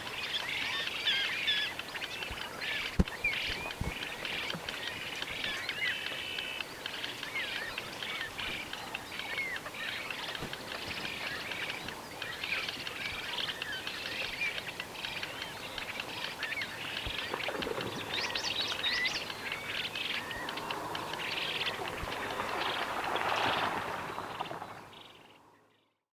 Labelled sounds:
Yellow Rail (Coturnicops noveboracensis)
- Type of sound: song
- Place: Monte Vista NWR, Rio Grande Co., Colorado, United States
- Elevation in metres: 2300
- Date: 2022-07-23 6:15